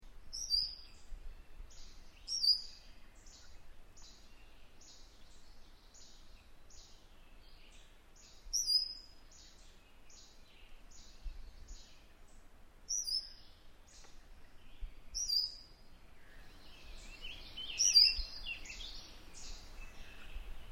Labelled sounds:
Red-winged Blackbird (Agelaius phoeniceus)
- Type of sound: call
- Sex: male
- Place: Natchaug State Forest, Eastford, Windham County, Connecticut, United States
- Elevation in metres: 170
- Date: 2014-05-30 10:00
- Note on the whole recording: Ten meters up in deciduous trees beside large pond. Bird was hopping through canopy, foraging among leaves